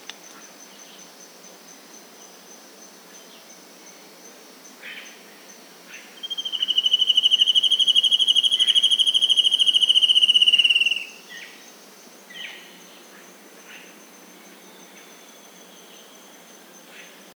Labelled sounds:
Spot-backed Antshrike (Hypoedaleus guttatus)
- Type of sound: song